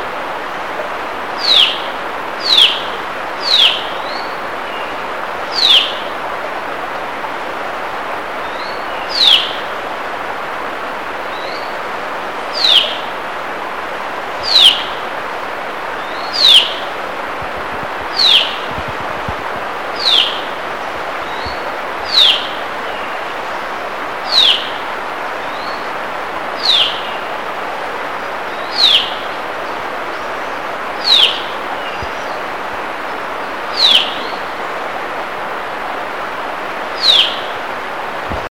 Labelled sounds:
Turquoise Jay (Cyanolyca turcosa)
- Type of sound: call